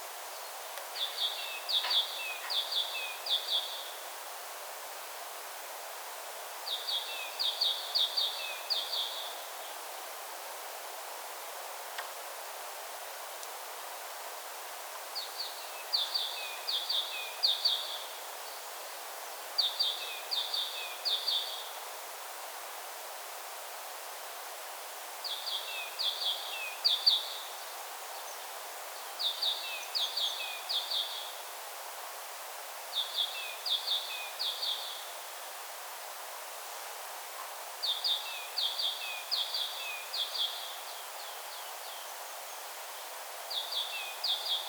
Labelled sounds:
Great Tit (Parus major)
- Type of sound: song